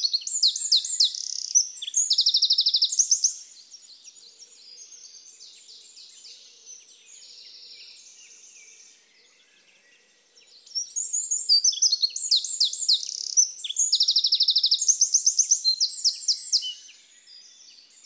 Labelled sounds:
Eurasian Wren (Troglodytes troglodytes)
- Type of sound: song